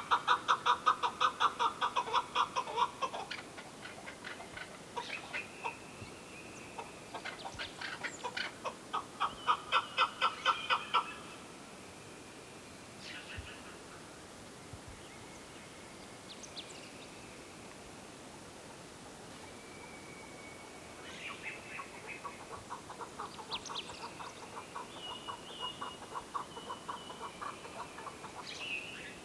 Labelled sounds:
Chukar Partridge (Alectoris chukar)
- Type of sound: song